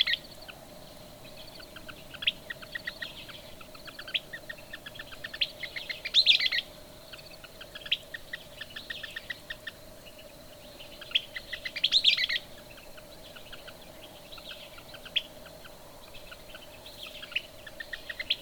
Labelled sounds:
Western Kingbird (Tyrannus verticalis)
- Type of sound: song